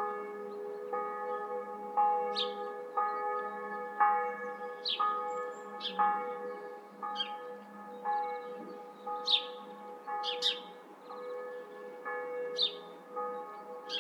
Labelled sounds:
House Sparrow (Passer domesticus)
- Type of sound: call